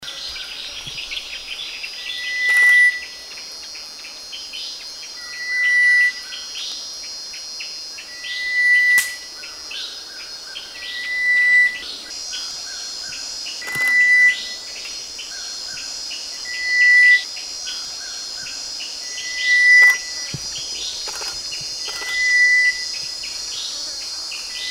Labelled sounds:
Hook-billed Vanga (Vanga curvirostris)
- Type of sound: call
- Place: Ankarafantsika National Park, Mahajanga Province, Madagascar
- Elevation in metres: 180
- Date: 2013-12-04 10:30